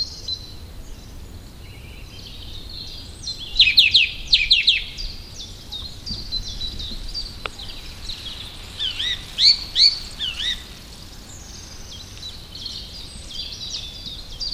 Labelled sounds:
Song Thrush (Turdus philomelos)
- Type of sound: song